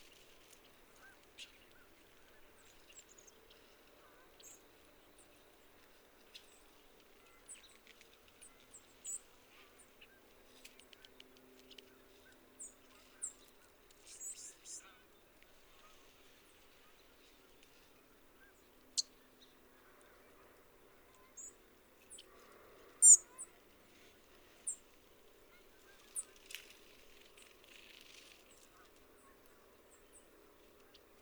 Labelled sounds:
LeConte's Sparrow (Ammospiza leconteii)